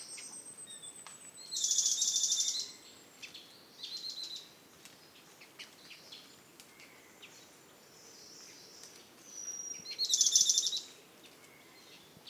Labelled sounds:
Yunnan Fulvetta (Alcippe fratercula)
- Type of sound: call
- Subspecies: fratercula
- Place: Doi Suthep-Pui NP, Thailand
- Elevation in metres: 1600
- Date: 2018-11-26 09:30